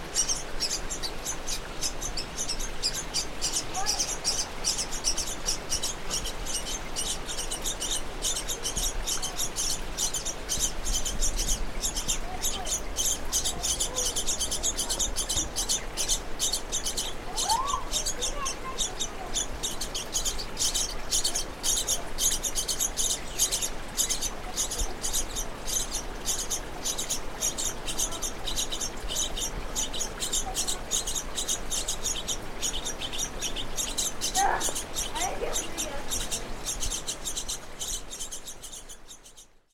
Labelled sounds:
Rosy Starling (Pastor roseus)
- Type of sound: begging call